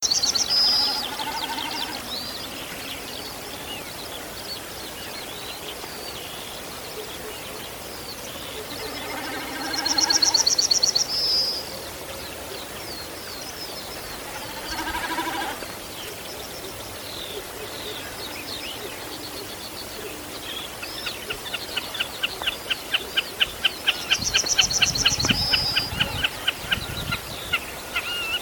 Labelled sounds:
Common Snipe (Gallinago gallinago)
- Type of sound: song
- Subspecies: gallinago
- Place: Biebrza Marshes, Poland
- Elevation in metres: 80
- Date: 2009-04-09
- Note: 'drumming' of male during display flight, the sound is being created by vibrations of the outer tail feathers. Towards the end also display song, this time given during display flight, but can also be given from the ground or a perch